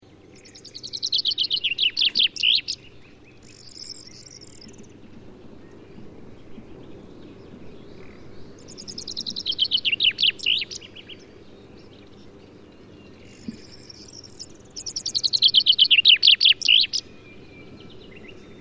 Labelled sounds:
Common Chaffinch (Fringilla coelebs)
- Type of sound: song
- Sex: male
- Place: Vilamajor, L'Anoia, Catalunya, Spain
- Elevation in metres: 700
- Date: 2016-04-21 15:49